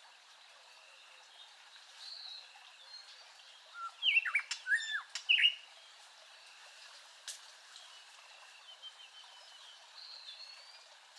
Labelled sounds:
Blue Mockingbird (Melanotis caerulescens)